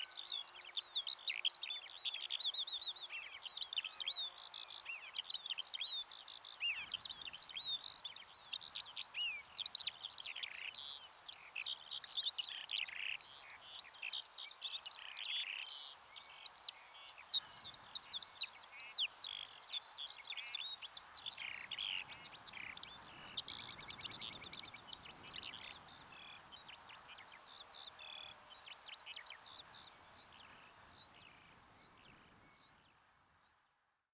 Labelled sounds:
Eurasian Skylark (Alauda arvensis)
- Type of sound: song